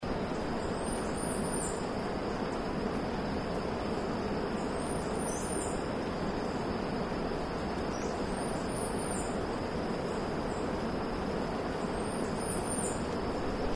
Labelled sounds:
Black-headed Brushfinch (Arremon atricapillus)
- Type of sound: song
- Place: Montezuma Peak Road, Pueblo Rico, Risaralda, W Andes - Tatama National Park, Colombia
- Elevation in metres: 1300
- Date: 2012-05-04 06:30